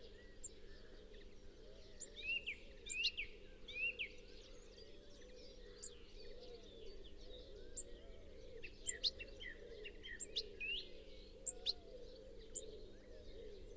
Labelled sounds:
European Goldfinch (Carduelis carduelis)